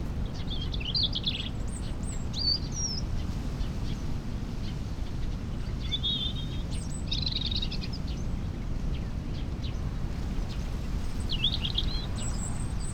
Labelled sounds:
European Robin (Erithacus rubecula)
- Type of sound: song